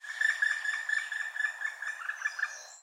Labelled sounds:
Black Woodpecker (Dryocopus martius)
- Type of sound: flight call
- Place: De Steeg, Rheden, Gelderland, Netherlands
- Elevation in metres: 70
- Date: 2013-06-19 07:45
- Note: Bird observed from close range. Same bird as XC215613 and XC215614. Modified slightly (high-pass filtering, noise removal)